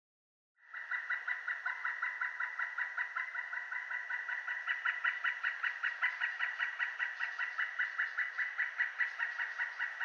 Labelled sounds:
Pileated Woodpecker (Dryocopus pileatus)
- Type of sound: call
- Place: Seminole Ranch by Orlando Wetlands, Christmas, Florida, United States
- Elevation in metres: 10
- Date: 2013-10-14 09:46